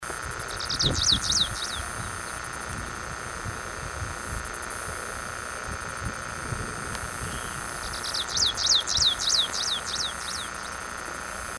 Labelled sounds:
Stripe-tailed Yellow Finch (Sicalis citrina)
- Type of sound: song
- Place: São José da Barra, MG, Brazil
- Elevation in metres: 920